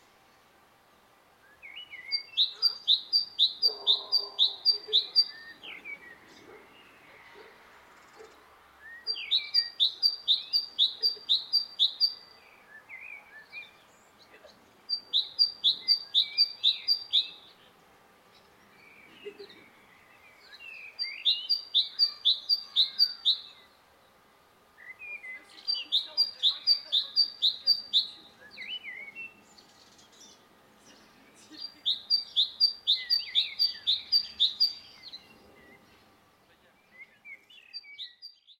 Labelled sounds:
Great Tit (Parus major)
- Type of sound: song